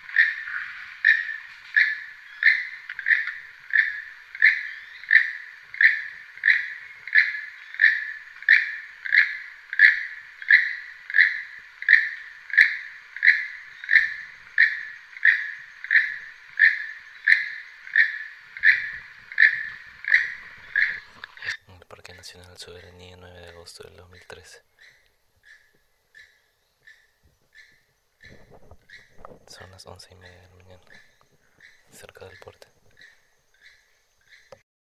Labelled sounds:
Keel-billed Toucan (Ramphastos sulfuratus)
- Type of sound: song